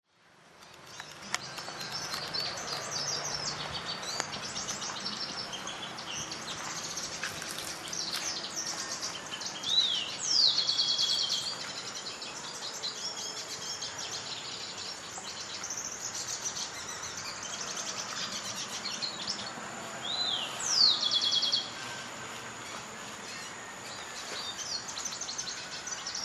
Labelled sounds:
Olivaceous Siskin (Spinus olivaceus)
- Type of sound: call
- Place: El Chaco, Napo, Ecuador
- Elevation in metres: 1600
- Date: 2019-09-01 07:30